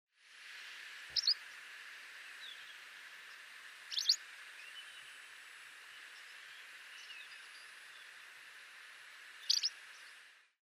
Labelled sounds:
Streaky-headed Seedeater (Crithagra gularis)
- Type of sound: call
- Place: Sani Pass road, Kwazulu-Natal, South Africa
- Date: 2014-10-28 09:00